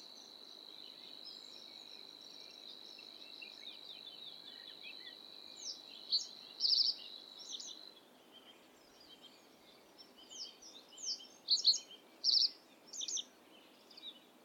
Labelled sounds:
Common Reed Bunting (Emberiza schoeniclus)
- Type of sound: begging call